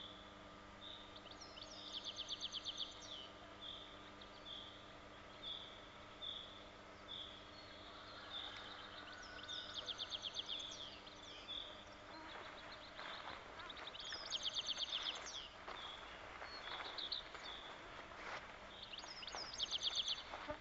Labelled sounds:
European Goldfinch (Carduelis carduelis)